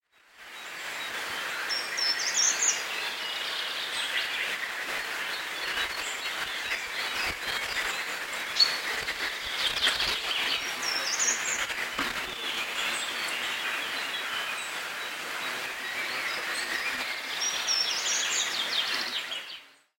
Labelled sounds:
Short-toed Treecreeper (Certhia brachydactyla)
- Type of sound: song
- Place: Archea Feneos, Peloponnese, Peloponnisos Dytiki Ellada ke Ionio, Greece
- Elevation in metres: 1100
- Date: 2013-04-25 08:00